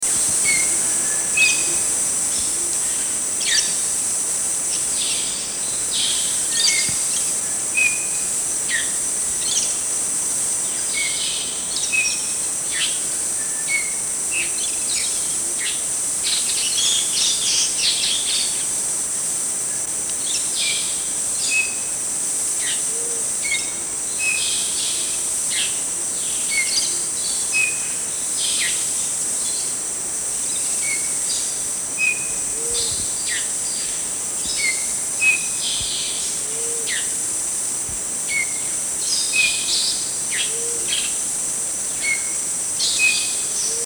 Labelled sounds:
Cockerell's Fantail (Rhipidura cockerelli)
- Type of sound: song
- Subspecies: albina
- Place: Iriri to summit, Kolombangara, Solomon Islands
- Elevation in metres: 700